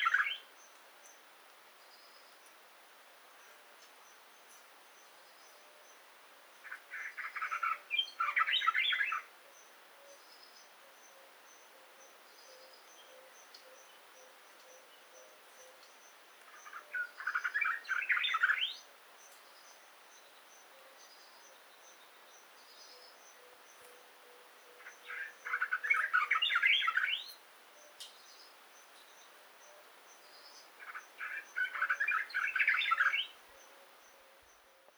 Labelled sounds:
Little Greenbul (Eurillas virens)
- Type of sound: song